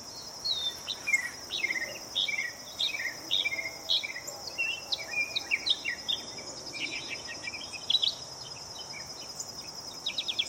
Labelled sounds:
Northern Mockingbird (Mimus polyglottos)
- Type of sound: song